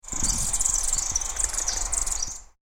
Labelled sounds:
Equatorial Greytail (Xenerpestes singularis)
- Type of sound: call
- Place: near Affluente below Abra Patricia, Peru
- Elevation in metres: 1360
- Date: 2008-11-07 14:00